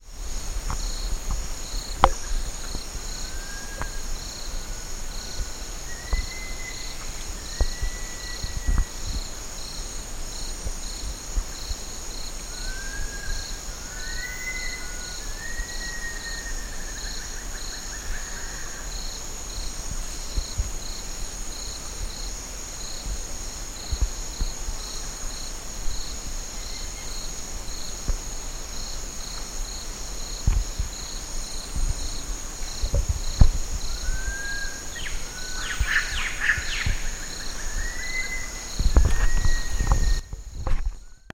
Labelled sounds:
Eastern Striolated Puffbird (Nystalus striolatus)
- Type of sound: song
- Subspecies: torridus
- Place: Acailandia, Maranhao state, Brazil
- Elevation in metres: 150
- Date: 2013-12-11 16:00